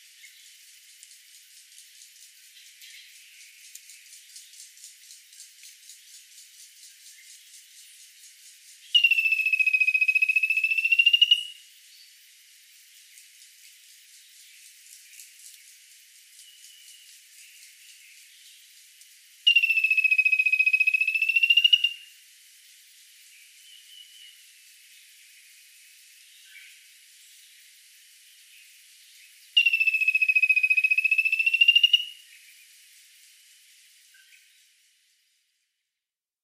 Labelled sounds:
Rufous-capped Antthrush (Formicarius colma)
- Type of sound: song